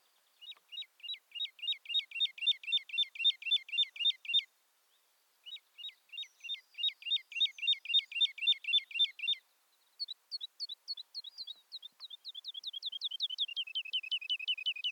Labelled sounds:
Woodlark (Lullula arborea)
- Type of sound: song
- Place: Myckelmyra, Falun, Sweden
- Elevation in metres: 200
- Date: 2014-06-07 07:11